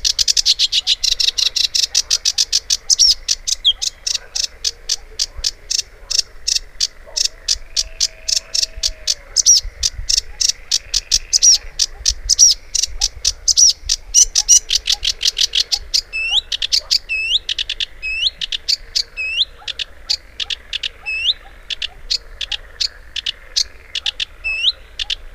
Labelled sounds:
Sedge Warbler (Acrocephalus schoenobaenus)
- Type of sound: song